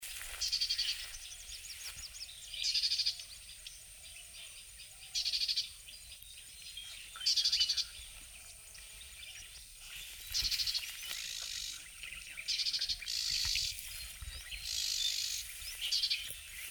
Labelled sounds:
Lesser Whitethroat (Curruca curruca)
- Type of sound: call
- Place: Socorro Plateau, India
- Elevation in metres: 60
- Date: 2017-11-19 07:30